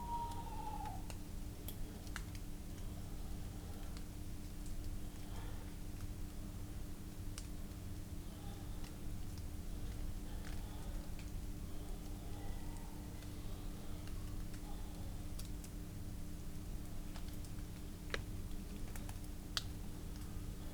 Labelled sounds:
Tawny Owl (Strix aluco)
- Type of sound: call